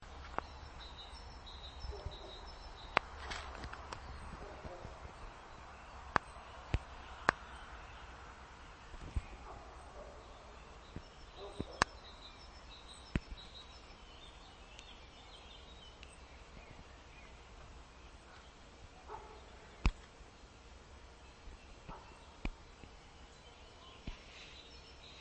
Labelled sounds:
European Robin (Erithacus rubecula)
- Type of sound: call
- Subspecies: rubecula
- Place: Płaza Dolna II. (near Płaza), Powiat chrzanowski, Małopolskie, Poland
- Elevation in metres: 340
- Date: 2021-05-23 12:10